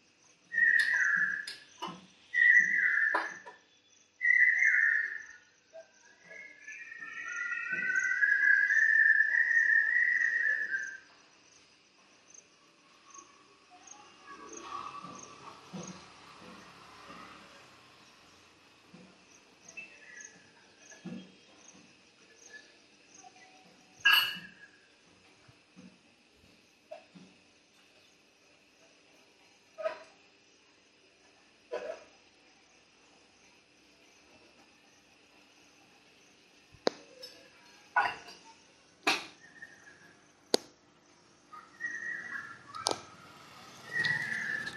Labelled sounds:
Common Hawk-Cuckoo (Hierococcyx varius)